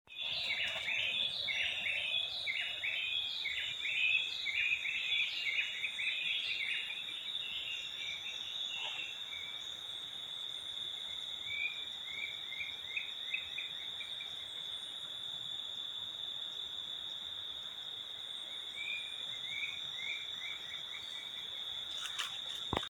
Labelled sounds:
Grey-breasted Wood Wren (Henicorhina leucophrys)
- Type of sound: song
- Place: Parque Natural Chicaque, Colombia
- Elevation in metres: 2100
- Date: 2020-05-09 07:30